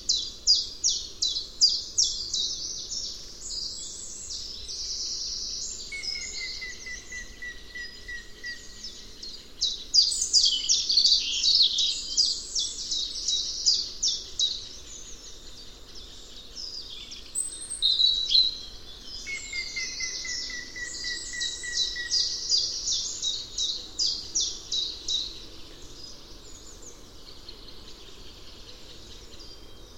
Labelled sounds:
Grey-headed Woodpecker (Picus canus)
- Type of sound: song